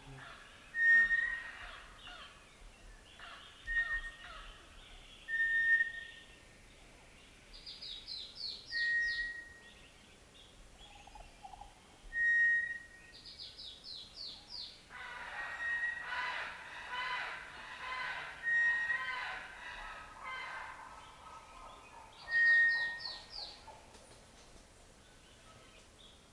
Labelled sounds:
Cinereous Tinamou (Crypturellus cinereus)
- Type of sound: song